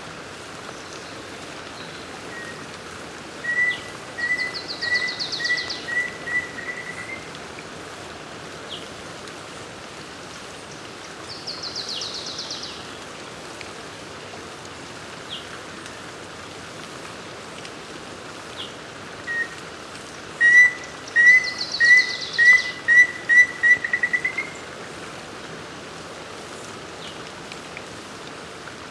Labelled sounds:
Chestnut-naped Antpitta (Grallaria nuchalis)
- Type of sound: song